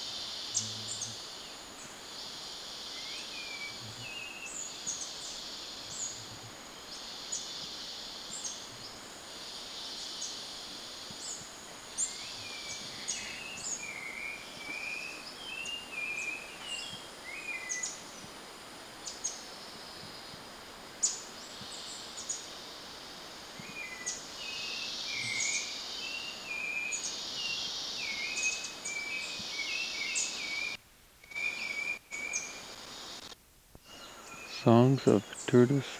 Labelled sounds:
Pale-vented Thrush (Turdus obsoletus)
- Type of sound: song